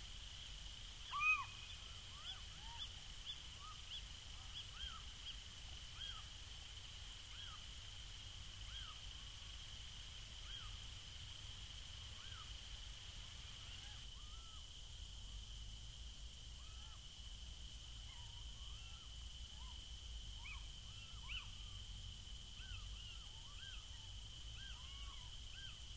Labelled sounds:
Little Owl (Athene noctua)